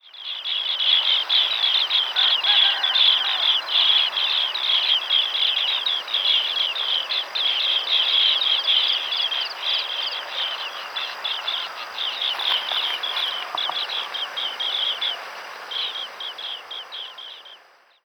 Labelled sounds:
Asian Green Bee-eater (Merops orientalis)
- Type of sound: song
- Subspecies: ferrugeiceps
- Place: Wat Yai Paddyfields, Wiang Kaen District, Chiang Rai, Thailand
- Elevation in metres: 360
- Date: 2023-12-28 17:34
- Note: Approximately 50 individuals present